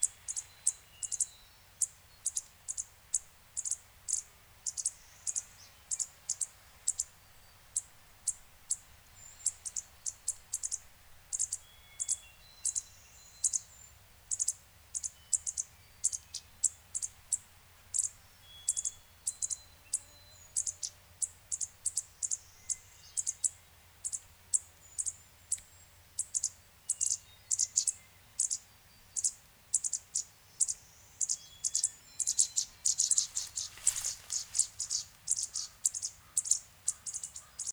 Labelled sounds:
Black-throated Green Warbler (Setophaga virens)